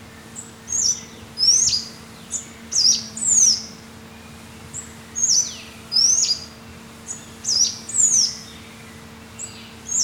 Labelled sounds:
White-naped Brushfinch (Atlapetes albinucha)
- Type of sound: song